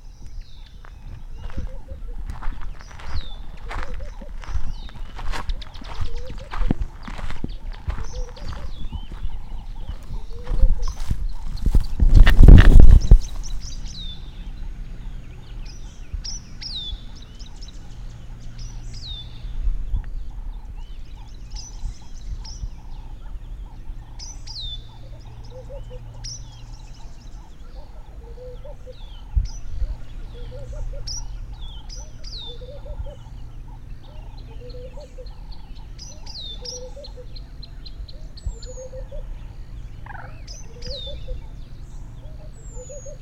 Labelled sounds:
Kurrichane Thrush (Turdus libonyana)
- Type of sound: alarm call